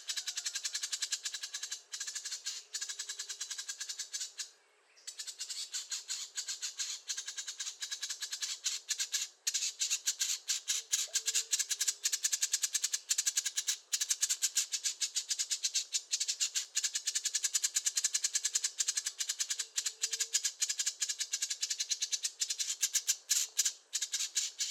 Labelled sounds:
Sinaloa Wren (Thryophilus sinaloa)